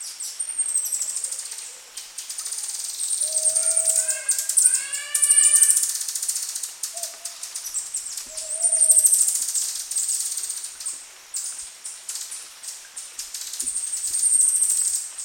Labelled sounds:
Crimson Topaz (Topaza pella)
- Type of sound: alarm call